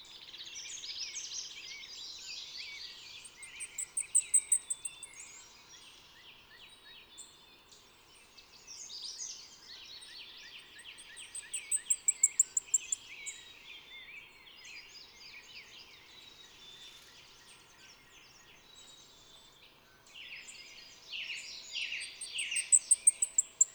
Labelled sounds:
Blackpoll Warbler (Setophaga striata)